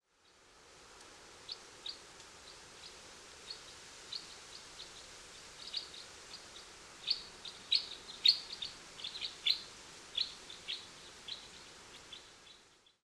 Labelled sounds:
Red Crossbill (Loxia curvirostra)
- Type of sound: flight call
- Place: Kåddis, Umeå, Västerbottens län, Sweden
- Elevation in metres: 60
- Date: 2023-07-15 07:00
- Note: SNR 35dB (ISO/ITU). Call type N4/C